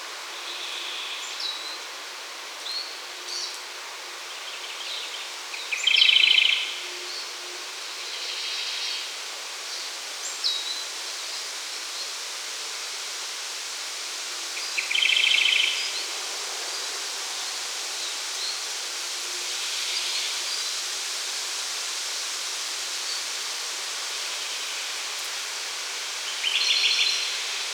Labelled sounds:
Radde's Warbler (Phylloscopus schwarzi)
- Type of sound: song